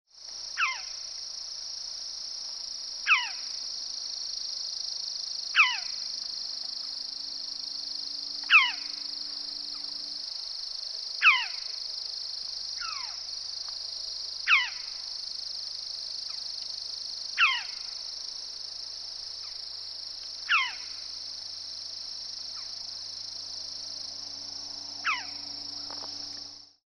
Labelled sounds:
Australian Owlet-nightjar (Aegotheles cristatus)
- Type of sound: call
- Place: Old Calder Highway, Hattah, Victoria, Australia
- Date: 2023-10-19 20:00